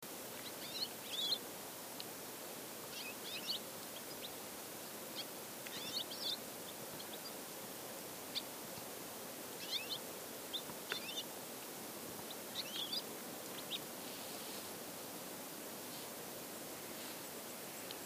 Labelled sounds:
European Goldfinch (Carduelis carduelis)
- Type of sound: song
- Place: Druridge Pools, Northumberland, United Kingdom
- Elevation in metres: 2
- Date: 2010-11-28 12:00